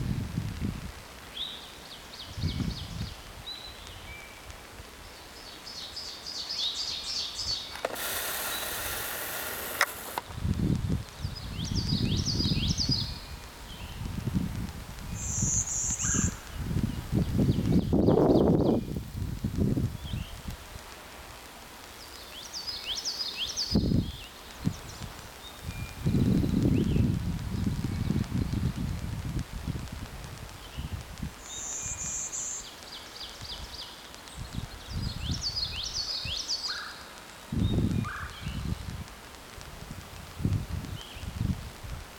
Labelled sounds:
Golden-winged Warbler (Vermivora chrysoptera)
- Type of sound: song